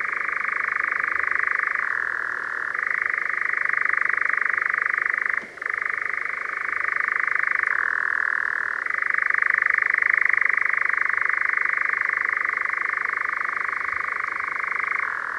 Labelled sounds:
European Nightjar (Caprimulgus europaeus)
- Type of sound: song